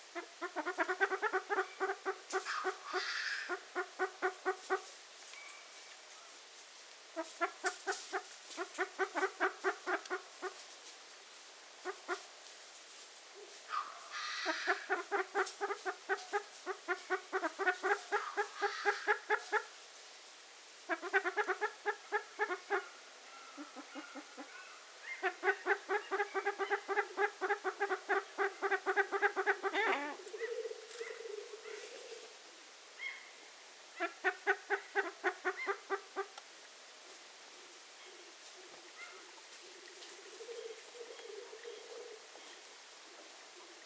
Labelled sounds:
Black Grouse (Lyrurus tetrix)